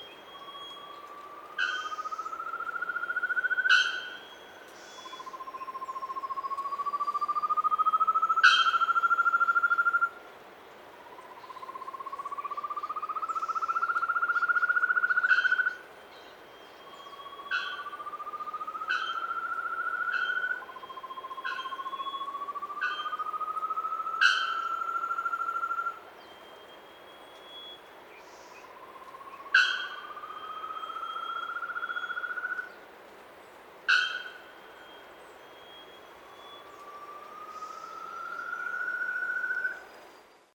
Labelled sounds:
Rufous-tailed Antthrush (Chamaeza ruficauda)
- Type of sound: song